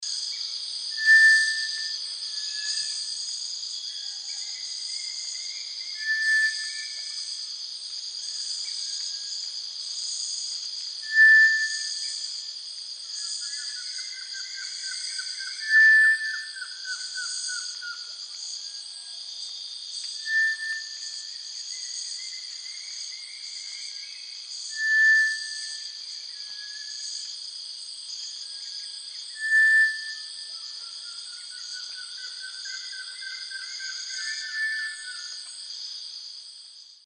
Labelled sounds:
Cinereous Tinamou (Crypturellus cinereus)
- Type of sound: Song
- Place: Reserva Extrativista Alto Juruá. Pedra Pintada, Brazil
- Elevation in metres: 230
- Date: 1999-09-17 17:35